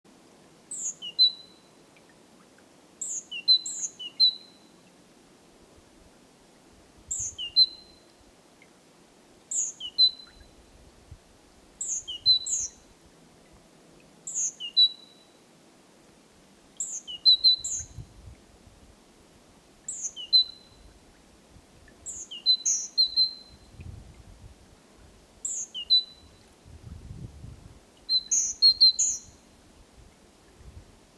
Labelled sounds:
Great Tit (Parus major)
- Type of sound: song
- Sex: male
- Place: Vyborgskiy rayon, Leningradskaya oblast', Russian Federation
- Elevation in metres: 30
- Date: 2016-03-26 15:30